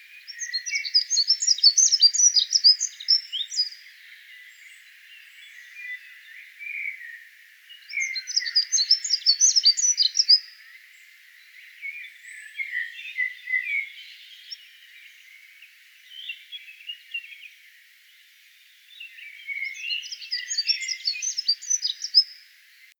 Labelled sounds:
Dunnock (Prunella modularis)
- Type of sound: song
- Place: Berlin, Berlin, Germany
- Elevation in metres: 60
- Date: 2017-05-22 19:00